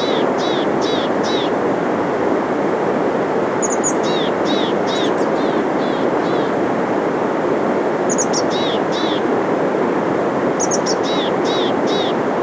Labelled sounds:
Grey-headed Chickadee (Poecile cinctus)
- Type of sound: call